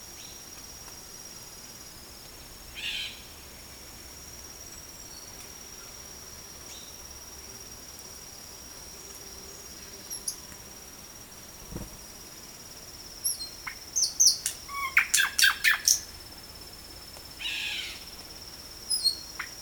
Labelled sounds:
Thrush Nightingale (Luscinia luscinia)